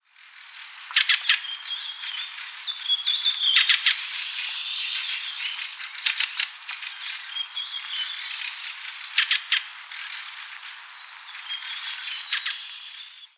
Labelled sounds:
Fieldfare (Turdus pilaris)
- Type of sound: call
- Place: Levanger, Nord-Trøndelag, Norway
- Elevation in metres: 60
- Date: 2015-04-17 06:00